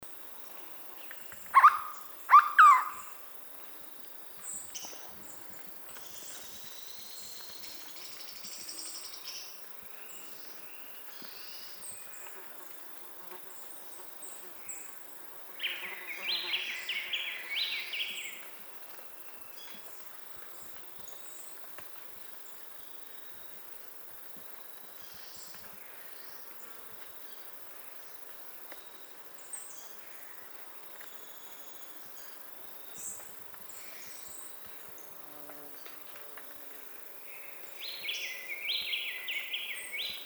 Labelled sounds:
Hooded Berryeater (Carpornis cucullata)
- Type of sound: song
- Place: Parque Estadual Intervales. Barra Grande, Brazil
- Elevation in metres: 900
- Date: 2004-04-06 08:22